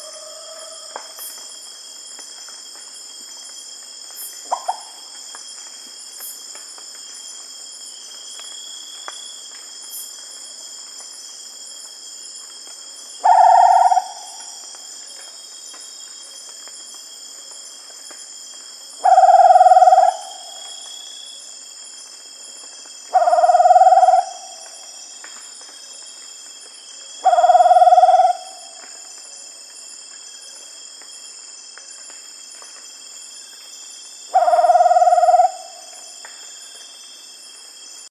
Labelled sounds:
Large Frogmouth (Batrachostomus auritus)
- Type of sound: song